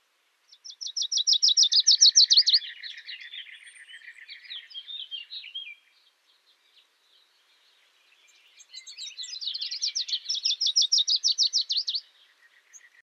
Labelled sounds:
Lucy's Warbler (Leiothlypis luciae)
- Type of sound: song